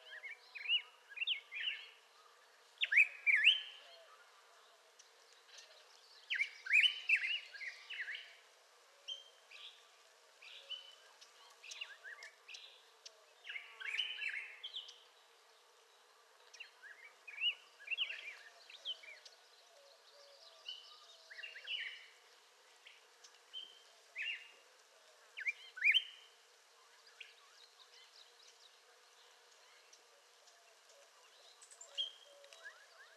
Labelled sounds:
Yellow Grosbeak (Pheucticus chrysopeplus)